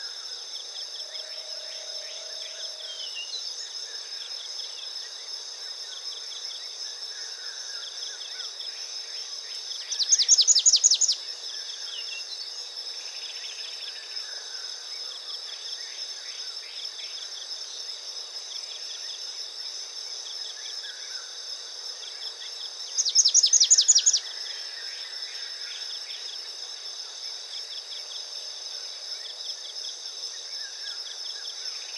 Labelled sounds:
Orange-Tufted Sunbird (Cinnyris bouvieri)
- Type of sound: song